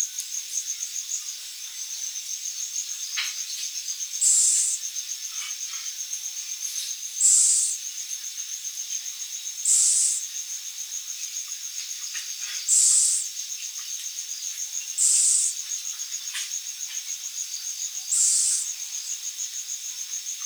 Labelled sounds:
Sunda Scops Owl (Otus lempiji)
- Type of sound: begging call
- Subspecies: lempiji
- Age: juvenile
- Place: Kecamatan Pakem, Kabupaten Sleman, Daerah Istimewa Yogyakarta, Indonesia
- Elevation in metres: 460
- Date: 2023-09-18 19:48
- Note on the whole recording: High pitch shriek. Two newly fledged owl (<4 day fledged), only one vocalizing begging for food from a nearby parent. High pass filter at 4000Hz 12dB, noise reduction, normalized to -3dB. Same family as XC831551